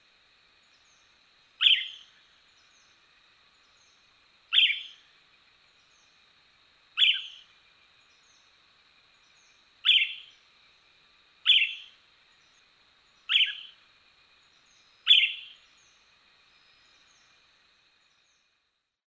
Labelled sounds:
Boat-billed Flycatcher (Megarynchus pitangua)
- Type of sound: song